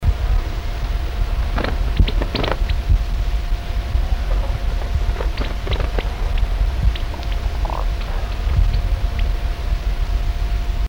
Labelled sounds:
White-throated Tyrannulet (Mecocerculus leucophrys)
- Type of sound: call
- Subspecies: nigriceps
- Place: Estacion San Lorenzo arriba (PNN Sierra Nevada de Santa Marta), Vereda San Lorenzo, Mpio San Lorenzo, Magdalena, Colombia
- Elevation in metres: 2300
- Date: 2000-11-02